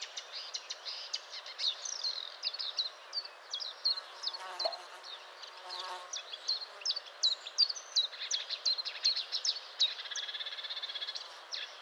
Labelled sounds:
Marsh Warbler (Acrocephalus palustris)
- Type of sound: song